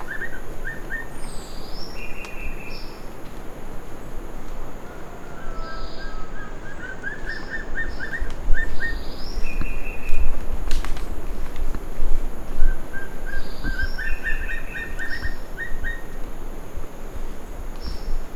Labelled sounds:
Wing-barred Piprites (Piprites chloris)
- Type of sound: song